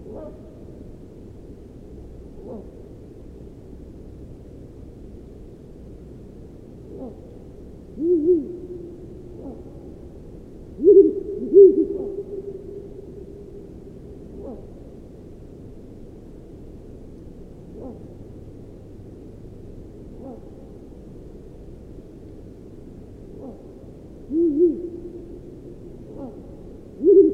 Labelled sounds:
Ural Owl (Strix uralensis)